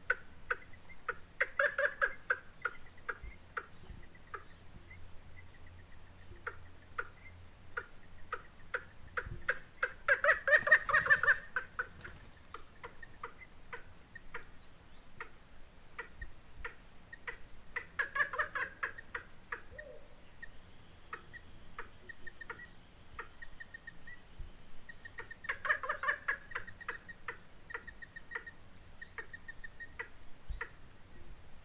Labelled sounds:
Andean Motmot (Momotus aequatorialis)